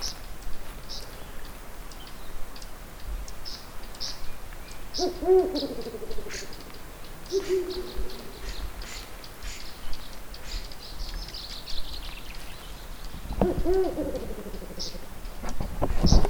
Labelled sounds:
Lesser Horned Owl (Bubo magellanicus)
- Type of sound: song